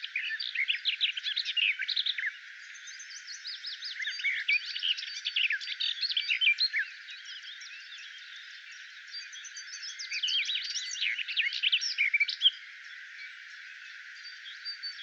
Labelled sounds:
Garden Warbler (Sylvia borin)
- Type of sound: song